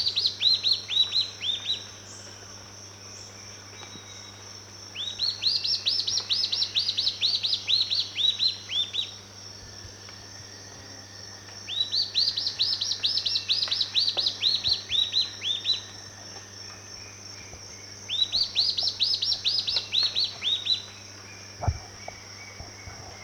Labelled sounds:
Spot-backed Antbird (Hylophylax naevius)
- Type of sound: song